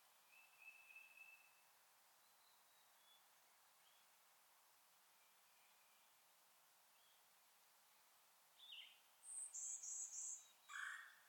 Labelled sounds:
Golden-winged Warbler (Vermivora chrysoptera)
- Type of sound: song